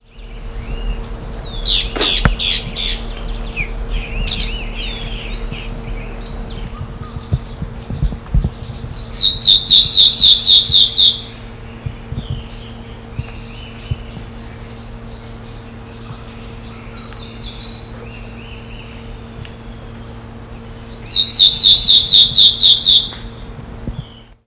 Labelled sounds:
Star-throated Antwren (Rhopias gularis)
- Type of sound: song
- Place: Serra do Mar State Park. Cunha, Brazil
- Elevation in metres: 1
- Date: 2004-10-02